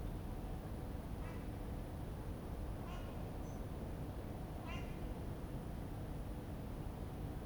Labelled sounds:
European Pied Flycatcher (Ficedula hypoleuca)
- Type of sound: nocturnal flight call
- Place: Bodegraven, Bodegraven-Reeuwijk, Zuid-Holland, Netherlands
- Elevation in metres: 0
- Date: 2019-08-26 02:42